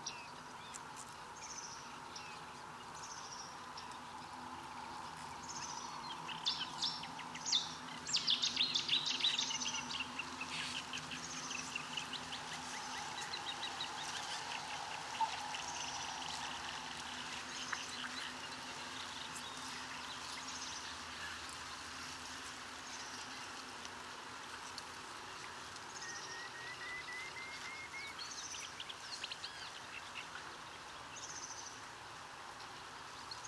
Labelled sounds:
Moustached Warbler (Acrocephalus melanopogon)
- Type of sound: song